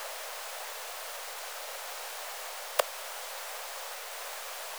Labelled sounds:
Transionian Bright Bush-cricket (Poecilimon laevissimus)
- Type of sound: calling song
- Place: Lefkas, Umg. der Stadt Lefkas, Greece
- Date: 1980-07-11